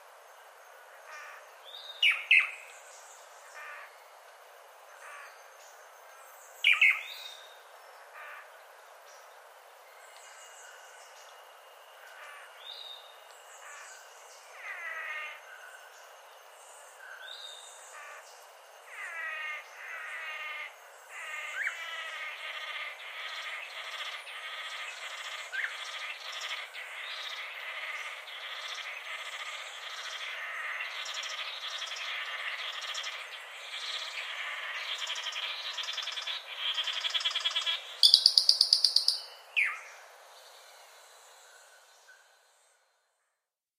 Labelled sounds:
Blue Manakin (Chiroxiphia caudata)
- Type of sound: call
- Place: Green Trail, Reserva Ecológica de Guapiaçu, RJ, Brazil
- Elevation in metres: 170
- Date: 2015-10-10 11:00